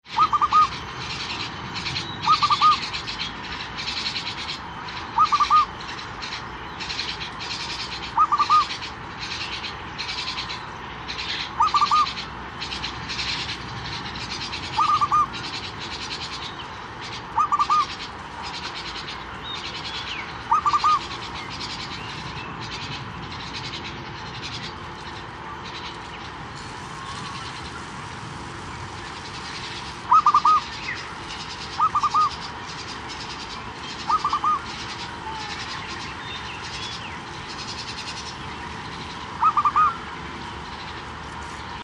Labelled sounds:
Zebra Dove (Geopelia striata)
- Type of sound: song
- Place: Singapore Botanic Gardens, Singapore
- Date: 2009-06-26